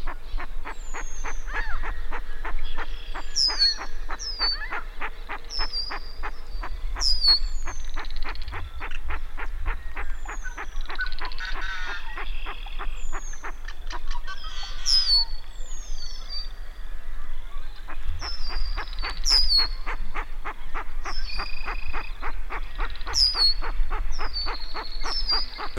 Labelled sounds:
Red-winged Blackbird (Agelaius phoeniceus)
- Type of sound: call